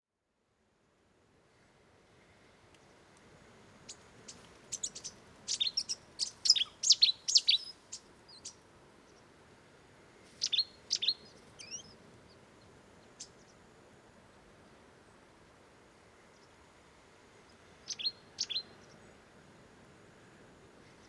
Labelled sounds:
Cetti's Warbler (Cettia cetti)
- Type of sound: song
- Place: Sentina Natural Regional Reserve, San Benedetto del Tronto, AP, Italy
- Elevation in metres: 0
- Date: 2023-10-19 13:30
- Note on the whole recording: A pair interacting in a small clearing among reeds. Interesting whistle interspersed with strophes very similar to Phylloscopus proregulus call. I heard it many times in the past but wasn't able to record it decently. Same pair of XC837115